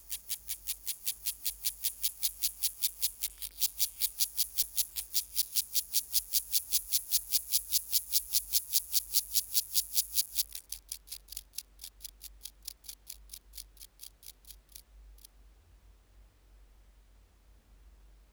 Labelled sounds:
Gomphocerus sibiricus
- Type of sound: calling song